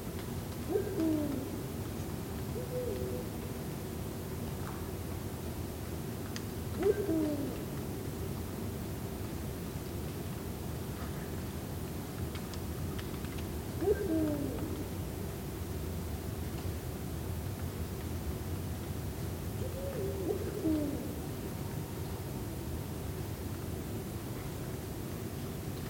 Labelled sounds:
Eurasian Eagle-Owl (Bubo bubo)
- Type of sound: song